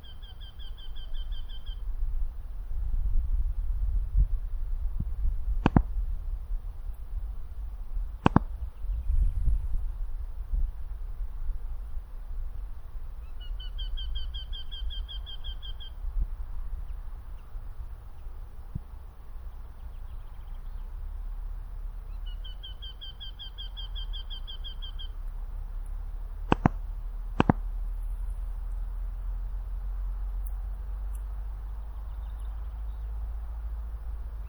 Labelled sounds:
Eurasian Wryneck (Jynx torquilla)
- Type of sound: song